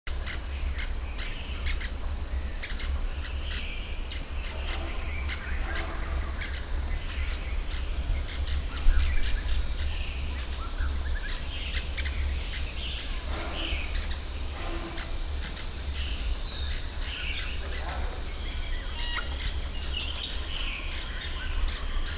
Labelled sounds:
Fulvous-breasted Woodpecker (Dendrocopos macei)
- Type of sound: song
- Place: Upper Tendu Forest M, Jalpaiguri, West Bengal, India
- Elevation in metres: 180
- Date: 2018-05-06 11:45
- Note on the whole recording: Recorded from the lawn in front of Chapramari Forest Rest House